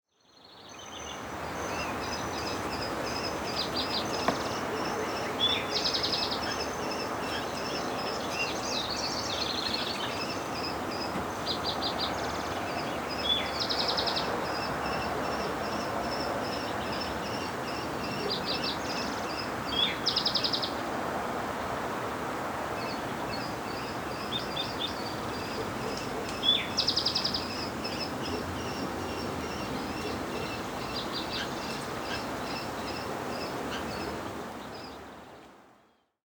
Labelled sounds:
American Kestrel (Falco sparverius)
- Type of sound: begging call, call
- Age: juvenile
- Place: Lyons, Boulder County, Colorado, United States
- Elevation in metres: 1700
- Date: 2023-07-12 8:06
- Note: 3 juvenile sitting on a fense begging